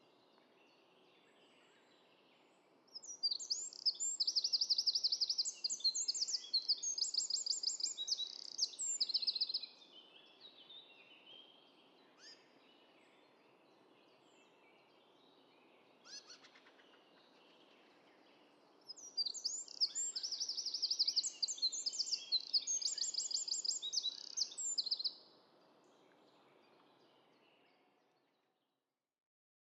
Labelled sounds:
Eurasian Wren (Troglodytes troglodytes)
- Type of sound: song